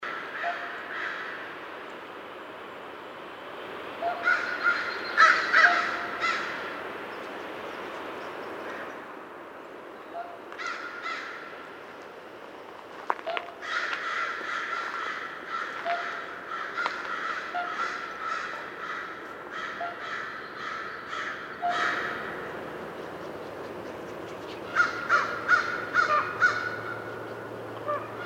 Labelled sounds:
Northern Raven (Corvus corax)
- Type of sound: call
- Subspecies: principalis
- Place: Jasper National Park (near Jasper), Division No. 15, Alberta, Canada
- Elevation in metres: 1100
- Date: 2014-06-12 07:06